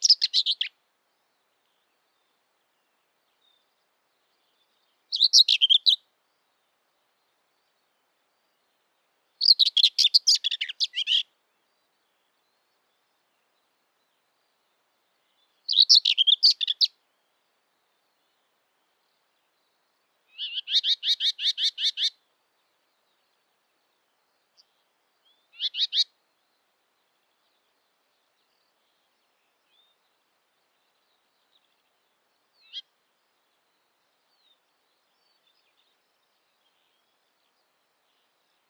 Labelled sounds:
Common Whitethroat (Curruca communis)